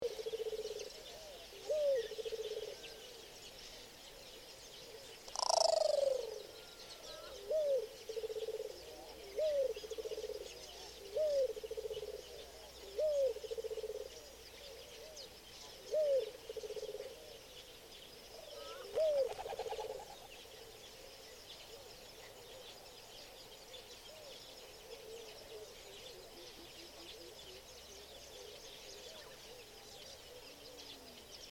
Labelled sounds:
Mourning Collared Dove (Streptopelia decipiens)
- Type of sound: call
- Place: Speke Bay Lodge, Tanzania
- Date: 2007-04-09
- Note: recording starts with call, many times uttered at landing, but also when bird is in tree